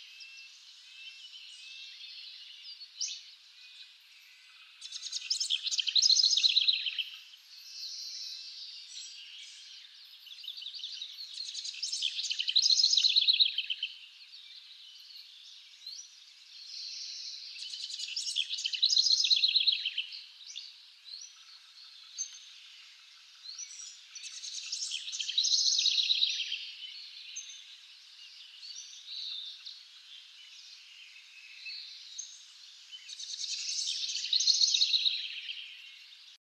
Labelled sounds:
House Wren (Troglodytes aedon)
- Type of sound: song